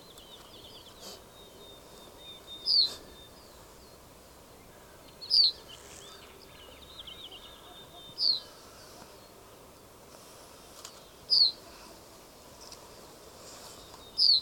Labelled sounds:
Pine Bunting (Emberiza leucocephalos)
- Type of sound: call